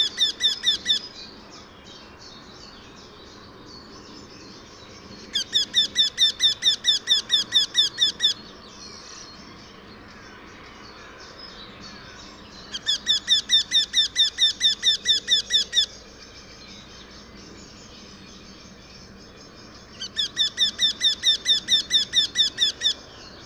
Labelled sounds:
Eurasian Wryneck (Jynx torquilla)
- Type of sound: song